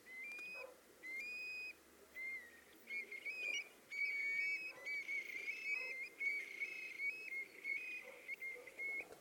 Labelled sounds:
Eurasian Stone-curlew (Burhinus oedicnemus)
- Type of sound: call
- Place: Arrondissement de Saint-Jean-d'Angély (near Saint-Savinien), Charente-Maritime, Nouvelle-Aquitaine, France
- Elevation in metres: 30
- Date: 2020-08-31